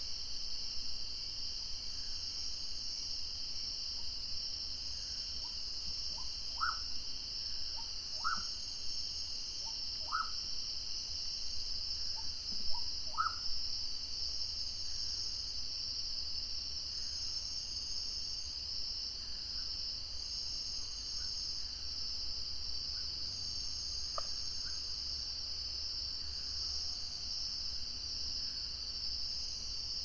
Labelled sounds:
Ocellated Poorwill (Nyctiphrynus ocellatus)
- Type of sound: song
- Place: Botucatu, São Paulo, Brazil
- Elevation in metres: 850
- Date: 2018-06-28 19:30